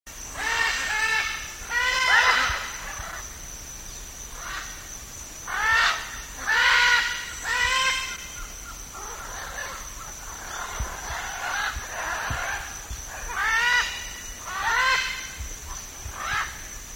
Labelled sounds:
Military Macaw (Ara militaris)
- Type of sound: call
- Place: Cerro Asunta Pata, La Paz, Bolivia
- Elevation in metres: 850
- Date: 1997-06-15 14:59
- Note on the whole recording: A group of 22 birds. Mainly perched, but also in flight